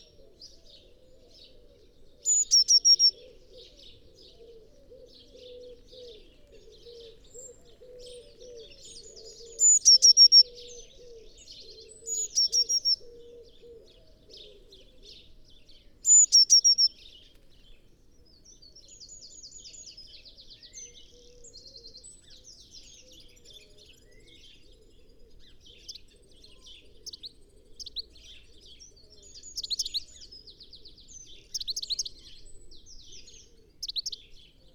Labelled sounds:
Eurasian Blue Tit (Cyanistes caeruleus)